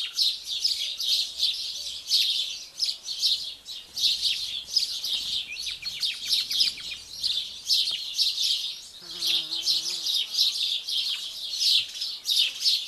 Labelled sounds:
House Sparrow (Passer domesticus)